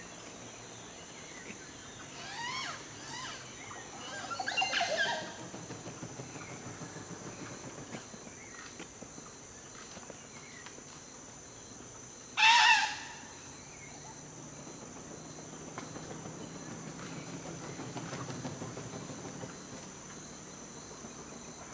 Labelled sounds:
Montezuma Oropendola (Psarocolius montezuma)
- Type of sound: call
- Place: Amatique Bay Resort & Marina, Izabal, Guatemala
- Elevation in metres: 10
- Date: 2015-05-17 08:30